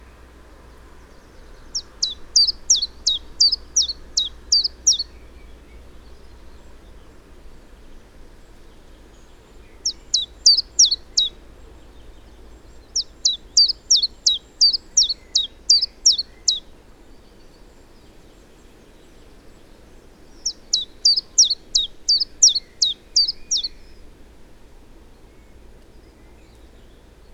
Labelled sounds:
Common Chiffchaff (Phylloscopus collybita)
- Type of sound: song
- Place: Ryedale District (near West Heslerton), North Yorkshire, England, United Kingdom
- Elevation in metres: 150
- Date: 2011-05-17 05:32